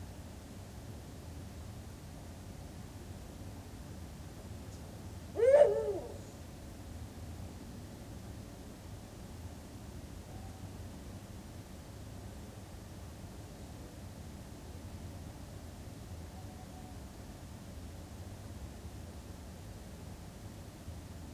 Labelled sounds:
Eurasian Eagle-Owl (Bubo bubo)